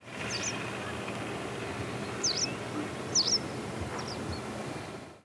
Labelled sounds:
White Wagtail (Motacilla alba)
- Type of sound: call, flight call
- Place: Barragem da Malhada do Peres, Tavira, Faro, Portugal
- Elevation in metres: 70
- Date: 2021-02-23 17:48